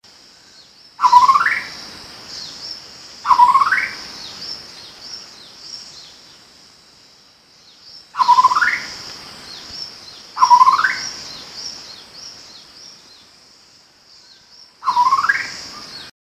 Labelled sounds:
Sri Lanka Scimitar Babbler (Pomatorhinus melanurus)
- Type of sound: song
- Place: Sinharaja, Sri Lanka
- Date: 2000-03-05